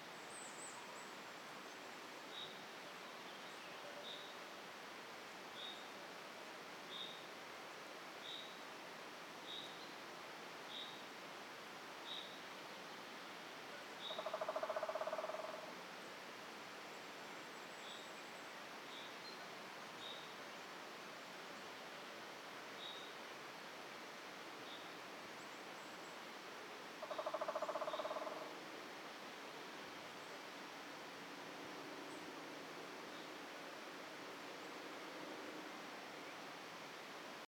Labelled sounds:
White-backed Woodpecker (Dendrocopos leucotos)
- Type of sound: drumming